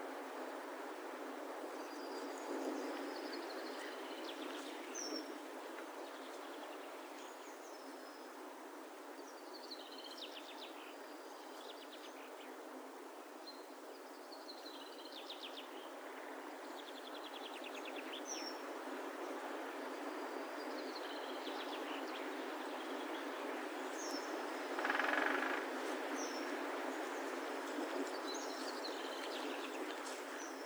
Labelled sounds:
Lesser Spotted Woodpecker (Dryobates minor)
- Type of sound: drumming